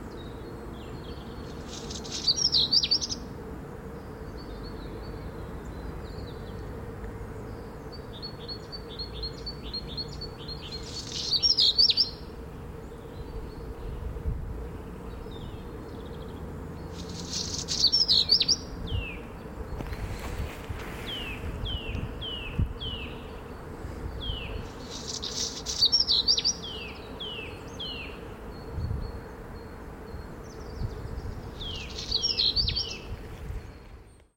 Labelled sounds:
Black Redstart (Phoenicurus ochruros)
- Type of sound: song
- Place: Berlin, Berlin, Germany
- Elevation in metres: 70
- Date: 2008-04-30 00:00